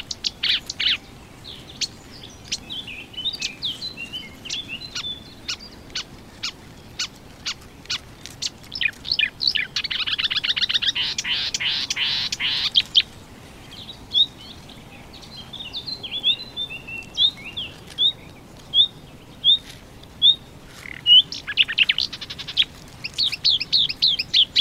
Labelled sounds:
Marsh Warbler (Acrocephalus palustris)
- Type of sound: song